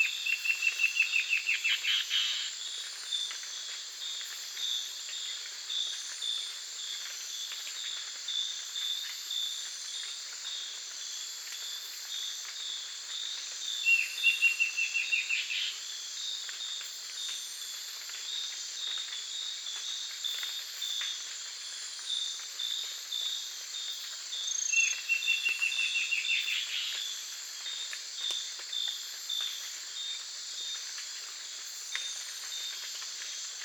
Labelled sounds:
Spix's Warbling Antbird (Hypocnemis striata)
- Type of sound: song